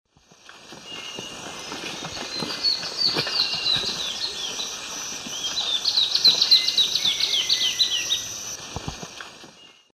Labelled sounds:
Spot-backed Antbird (Hylophylax naevius)
- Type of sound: duet
- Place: Pastaza: Kapawi area, left bank Río Pastaza, Ecuador
- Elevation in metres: 250